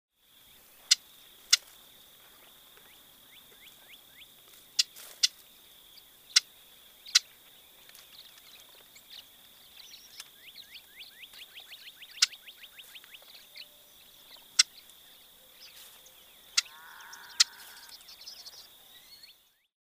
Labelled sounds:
Marsh Wren (Cistothorus palustris)
- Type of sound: call
- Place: River Lakes Conservation Area near Viera, Brevard Co, Florida, United States
- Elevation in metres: 0
- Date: 2019-01-08 08:03